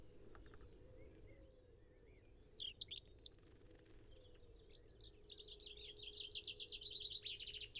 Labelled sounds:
Dunnock (Prunella modularis)
- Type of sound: song
- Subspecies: modularis
- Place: Ryedale District, (near Helperthorpe), North Yorkshire, England, United Kingdom
- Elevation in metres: 80
- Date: 2020-04-01 06:28